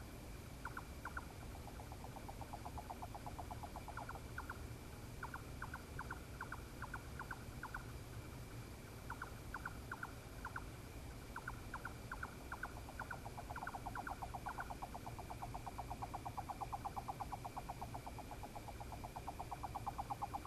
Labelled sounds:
Red-necked Nightjar (Caprimulgus ruficollis)